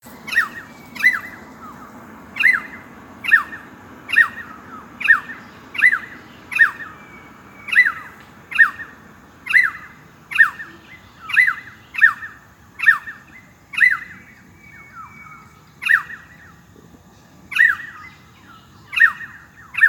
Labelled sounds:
Little Friarbird (Philemon citreogularis)
- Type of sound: dawn song
- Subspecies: sordidus
- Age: adult
- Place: Nightcliff, Darwin Municipality, Northern Territory, Australia
- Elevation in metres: 10
- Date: 2022-03-15 06:19